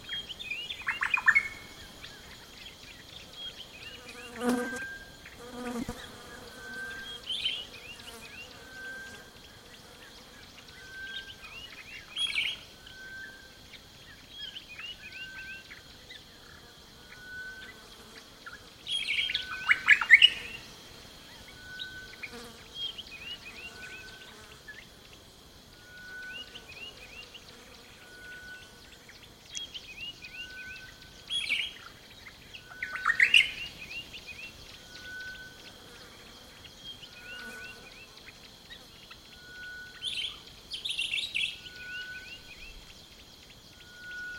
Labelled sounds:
Sombre Greenbul (Andropadus importunus)
- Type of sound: call
- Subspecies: hypoxanthus
- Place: Brindavan River Camp, Zambezi River, Zambia
- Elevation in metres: 360
- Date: 2012-12-30 07:00
- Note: Fairly common in area